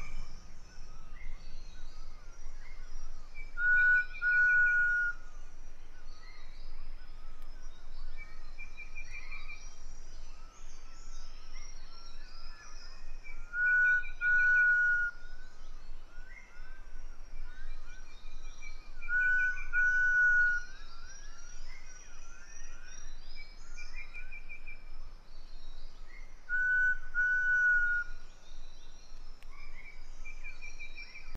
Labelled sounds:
Rufous-throated Partridge (Arborophila rufogularis)
- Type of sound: song